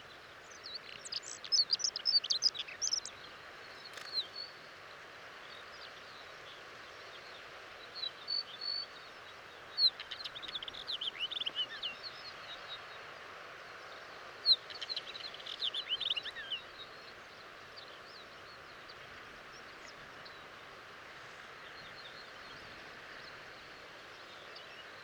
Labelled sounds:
Northern Wheatear (Oenanthe oenanthe)